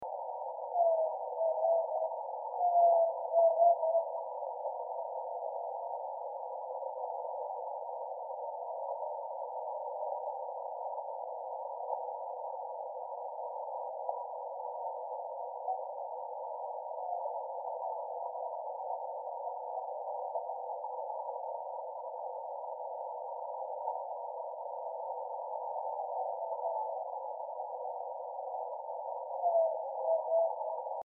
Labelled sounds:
Yellow-legged Tinamou (Crypturellus noctivagus)
- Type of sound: song
- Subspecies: zabele
- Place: Crato, State of Ceará, Brazil
- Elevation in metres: 900
- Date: 2017-03-30 18:00
- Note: Essa é uma gravação especial. Depois de encontrarmos a espécie em Barbalha-CE, dessa vez o registro foi no município de Crato-CE. É o terceiro no estado do Ceará com registro e o segundo para a Chapada do Araripe. Detalhe nos segundos 15, 17 e 20, que podem ser cantos incompletos dos adultos ou até mesmo filhotes. Agradecimentos ao Weber Girão por ter emprestado o equipamento que usei para gravar. Registro feito em uma ação do ICMBio para encontrar novas áreas de ocorrência da zabelê. Com Paulo Maier, Flavia Domingos, Raquel e Jéssica